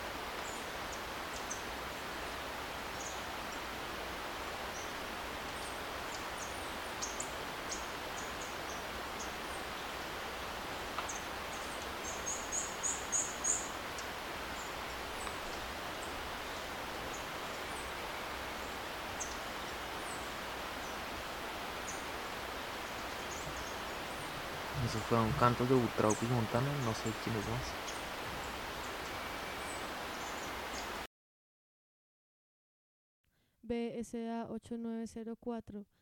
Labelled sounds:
Hooded Mountain Tanager (Buthraupis montana)
- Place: Vereda Carrizal, Sisavita, Colombia
- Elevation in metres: 2380
- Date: 2002-03-25